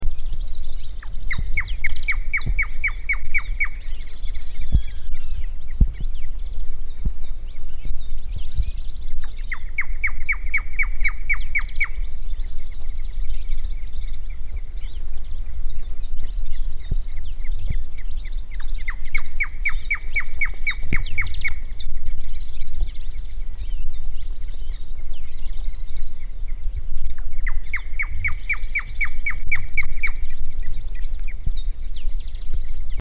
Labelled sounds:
Sandy Gallito (Teledromas fuscus)
- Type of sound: song
- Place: 7 kms E of Cafayate, Salta, Argentina
- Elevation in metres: 7
- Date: 2004-11-23 6:00